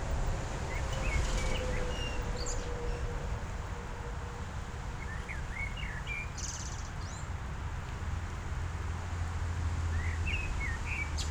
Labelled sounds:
Common Blackbird (Turdus merula)
- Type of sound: song